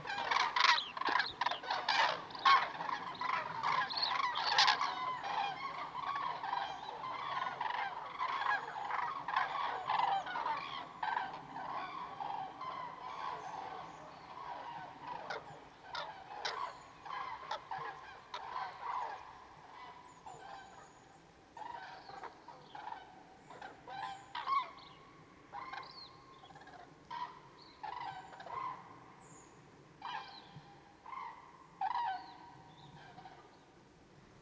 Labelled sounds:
Common Crane (Grus grus)
- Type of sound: flight call
- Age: juvenile
- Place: Arrondissement de Bar-sur-Aube (near Radonvilliers), Aube, Grand Est, France
- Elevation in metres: 140
- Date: 2022-01-01 08:00